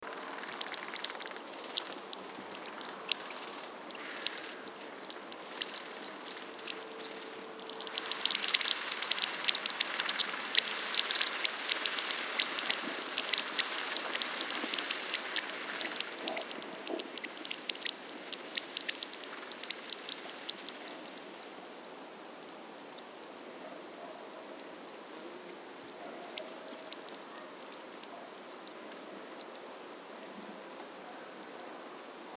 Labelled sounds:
Corn Bunting (Emberiza calandra)
- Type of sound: flight call
- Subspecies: calandra
- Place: Prunay-sur-Essonne, Essonne, Île-de-France, France
- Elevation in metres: 110
- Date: 2013-09-08 10:30
- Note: 1 then 2, and at the end 25 birds calling in flight. This call is very discreet! Beating of wings are pratically louder!!!